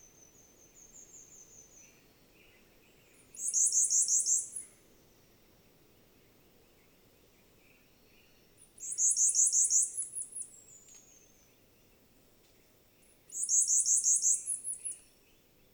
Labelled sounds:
Temminck's Seedeater (Sporophila falcirostris)
- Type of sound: song